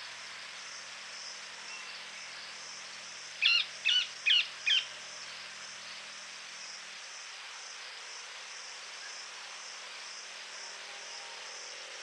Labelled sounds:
Black-hooded Antwren (Formicivora erythronotos)